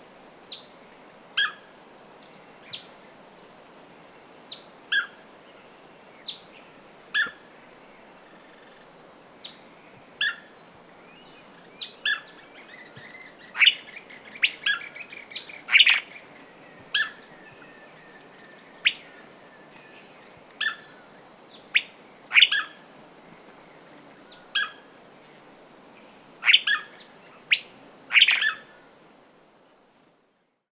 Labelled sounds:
Olivaceous Elaenia (Elaenia mesoleuca)
- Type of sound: chamado